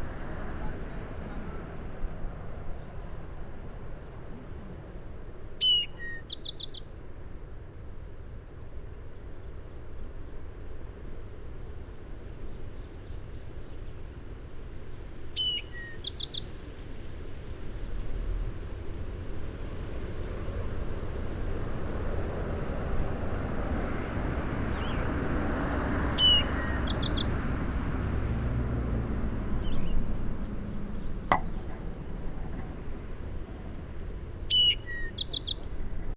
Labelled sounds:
Eastern Towhee (Pipilo erythrophthalmus)
- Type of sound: song